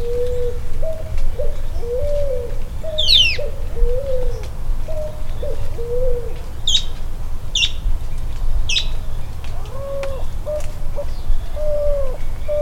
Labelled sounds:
Sooty-fronted Spinetail (Synallaxis frontalis)